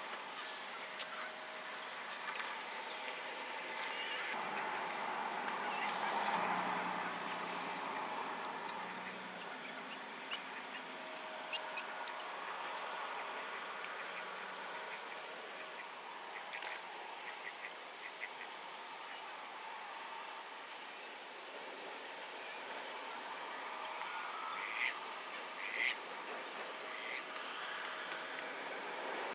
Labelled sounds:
Hawaiian Duck (Anas wyvilliana)
- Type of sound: call